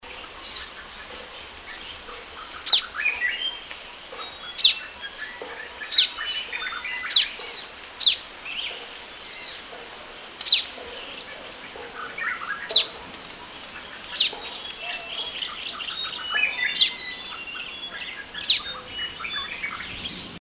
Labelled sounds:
Green-throated Sunbird (Chalcomitra rubescens)
- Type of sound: call
- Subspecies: crossensis
- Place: Mankon Sacred Forest, Mankon, Cameroon
- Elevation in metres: 1300
- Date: 2012-04-03
- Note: a juvenile plumaged bird with a green throat patch but otherwise dull plumage